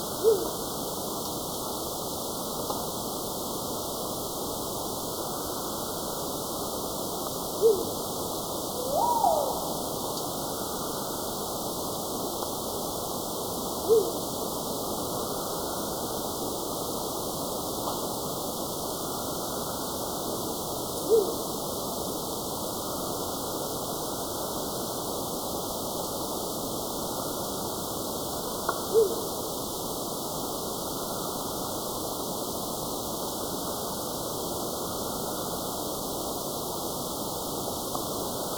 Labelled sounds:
African Wood Owl (Strix woodfordii)
- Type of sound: song